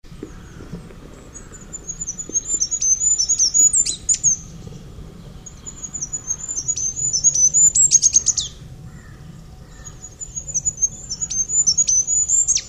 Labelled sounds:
Goldcrest (Regulus regulus)
- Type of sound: song
- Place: Cevo, Provincia di Brescia, Lombardia, Italy
- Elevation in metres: 1200
- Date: 2016-03-14 11:20